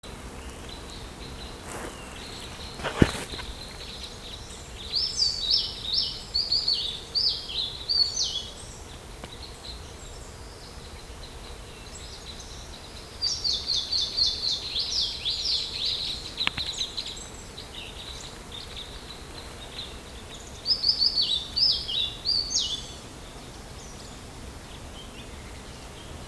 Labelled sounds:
Eastern Crowned Warbler (Phylloscopus coronatus)
- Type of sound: song
- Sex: male
- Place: Gornyy Khutor, Chernigovskiy rayon, Primorskiy kray, Russian Federation
- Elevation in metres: 180
- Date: 2015-05-21 10:00